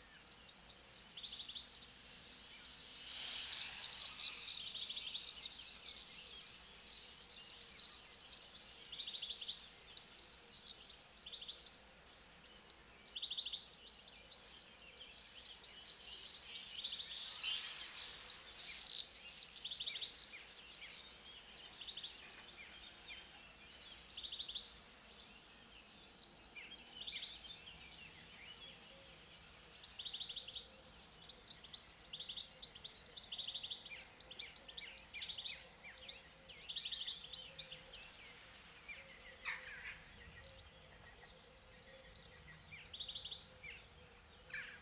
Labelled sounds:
Common Swift (Apus apus)
- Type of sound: flight call